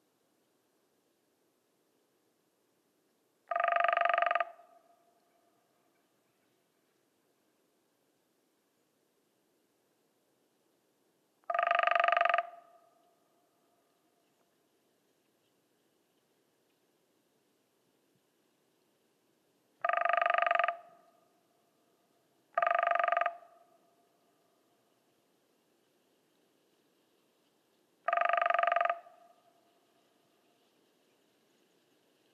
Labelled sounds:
Arizona Woodpecker (Leuconotopicus arizonae)
- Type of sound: drumming